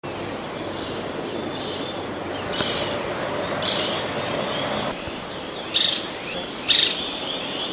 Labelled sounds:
Red-crowned Woodpecker (Melanerpes rubricapillus)
- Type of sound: call
- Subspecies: rubricapillus
- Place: Country Inn & Suites, Panama City, Panama
- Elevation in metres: 0
- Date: 2009-01-17